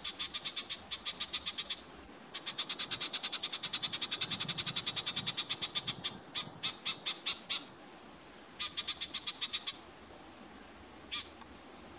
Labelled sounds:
Yemen Warbler (Curruca buryi)
- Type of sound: call